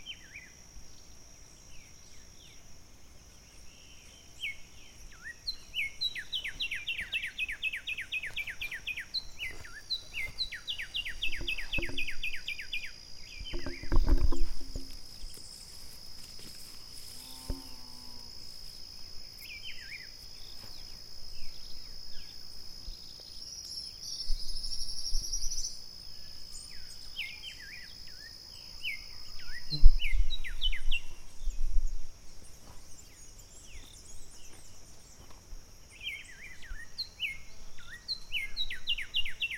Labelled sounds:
Black-striped Sparrow (Arremonops conirostris)
- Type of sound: song